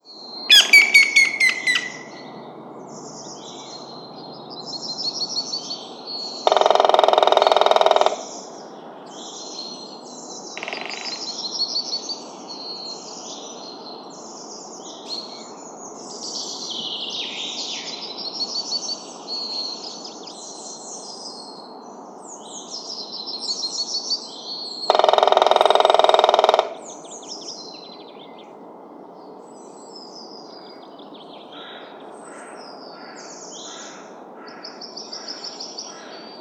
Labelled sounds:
Grey-headed Woodpecker (Picus canus)
- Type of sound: call, drumming
- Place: Baggböle, Umeå, Västerbottens län, Sweden
- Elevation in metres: 10
- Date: 2022-04-04 07:00
- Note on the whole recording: Composite track, compressed intervals